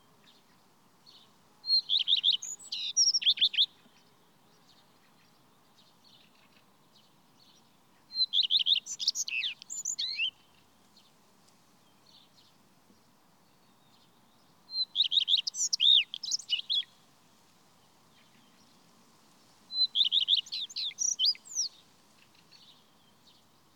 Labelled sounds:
Common Redstart (Phoenicurus phoenicurus)
- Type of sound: song
- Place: Pilbo, Falun, Sweden
- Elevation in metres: 160
- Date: 2014-06-01 07:08
- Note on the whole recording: Song from the top of a birch in a garden